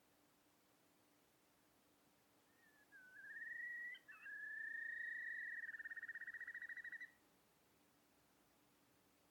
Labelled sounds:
Eurasian Whimbrel (Numenius phaeopus)
- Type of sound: nocturnal flight call, song
- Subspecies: phaeopus
- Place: Great Britain (near Nafferton), East Riding of Yorkshire, England, United Kingdom
- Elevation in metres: 10
- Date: 2020-04-27 22:52